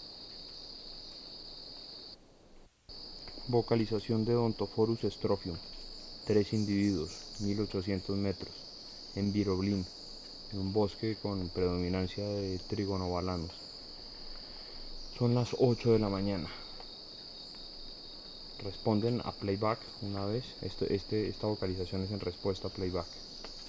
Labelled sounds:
Gorgeted Wood Quail (Odontophorus strophium)
- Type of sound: song